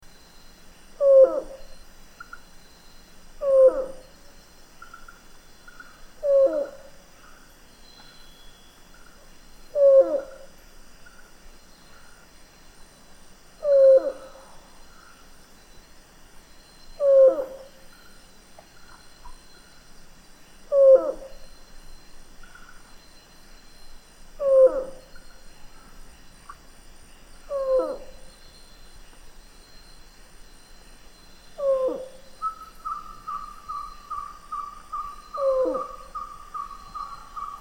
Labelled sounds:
Zigzag Heron (Zebrilus undulatus)
- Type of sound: song
- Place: Napo Wildlife Center, Orellana, Ecuador
- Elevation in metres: 250
- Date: 2010-12-08 18:40